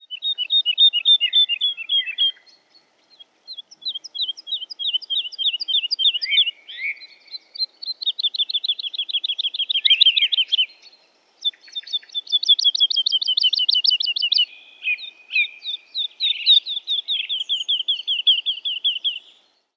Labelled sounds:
Woodlark (Lullula arborea)
- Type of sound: song
- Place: Stöcke, Umeå, Västerbottens län, Sweden
- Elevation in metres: 40
- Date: 2022-05-06 09:00